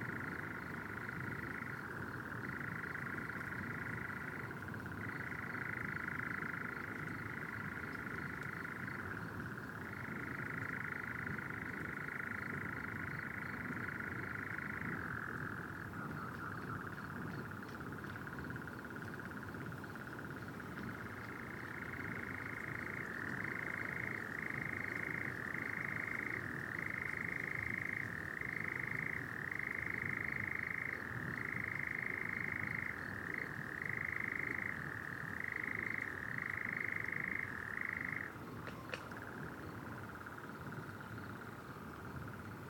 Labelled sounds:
European Nightjar (Caprimulgus europaeus)